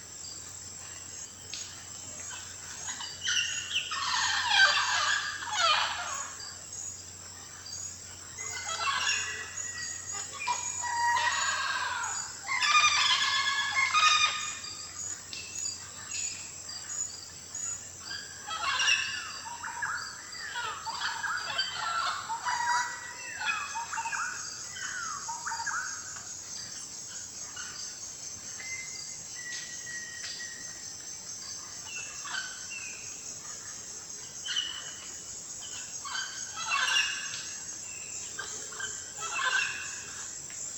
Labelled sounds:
Southern Mealy Amazon (Amazona farinosa)
- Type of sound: song